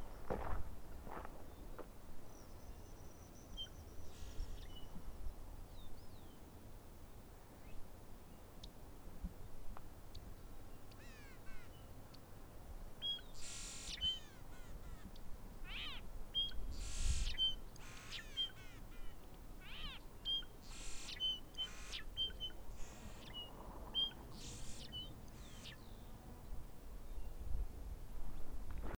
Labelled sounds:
Black-hooded Sierra Finch (Phrygilus atriceps)
- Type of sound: song